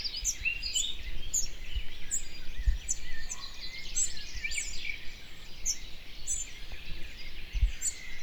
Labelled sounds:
Spotted Flycatcher (Muscicapa striata)
- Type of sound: song
- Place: Uckermark (near Schwedt/Oder), Brandenburg, Germany
- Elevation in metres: 0
- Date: 2017-05-07 08:00